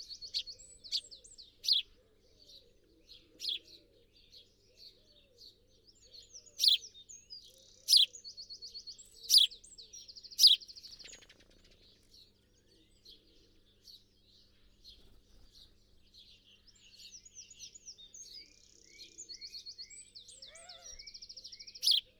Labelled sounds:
House Sparrow (Passer domesticus)
- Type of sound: call